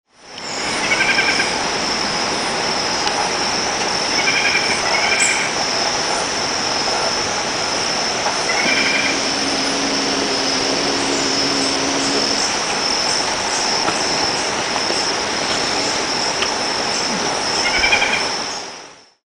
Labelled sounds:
Santa Marta Foliage-gleaner (Clibanornis rufipectus)
- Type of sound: call
- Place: near La Minca below RNA El Dorado, Sierra de Santa Marta, Magdalena, Colombia
- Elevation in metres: 1400
- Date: 2007-08-28 15:00